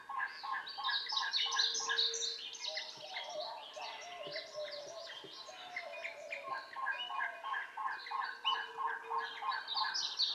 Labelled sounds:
Varied Bunting (Passerina versicolor)
- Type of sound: song